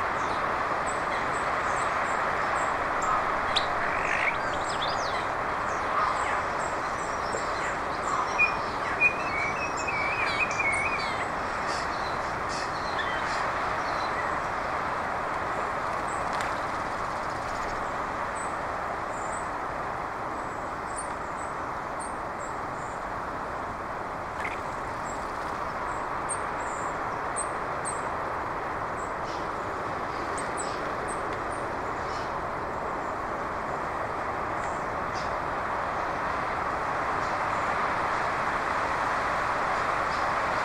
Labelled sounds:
Common Starling (Sturnus vulgaris)
- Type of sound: song